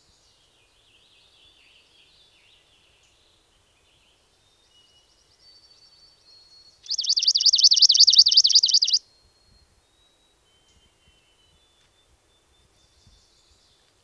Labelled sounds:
Palm Warbler (Setophaga palmarum)
- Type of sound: song